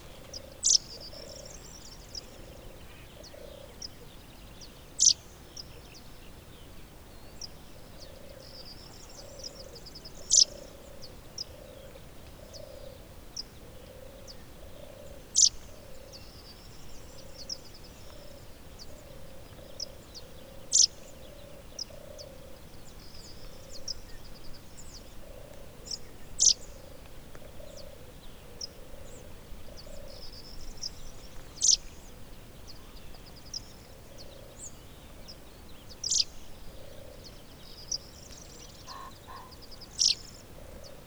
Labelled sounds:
Corn Bunting (Emberiza calandra)
- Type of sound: begging call
- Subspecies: calandra
- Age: juvenile
- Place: Kosd, Vác District, Pest County, Hungary
- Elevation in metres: 160
- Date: 2014-06-23 06:20
- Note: Not modified. Shrubby pasture